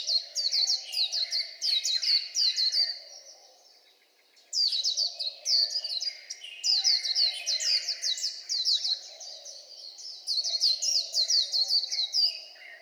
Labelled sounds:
Swinhoe's White-eye (Zosterops simplex)
- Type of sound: dawn song